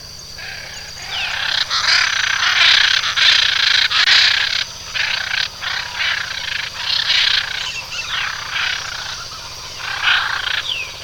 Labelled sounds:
Hyacinth Macaw (Anodorhynchus hyacinthinus)
- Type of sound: call
- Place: Transpantaneira KM 40, Brazil
- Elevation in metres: 100
- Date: 2005-04-20